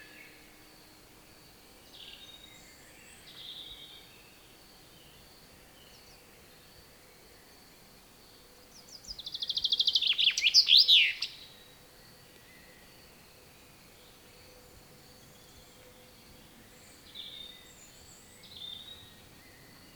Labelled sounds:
Common Chaffinch (Fringilla coelebs)
- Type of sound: song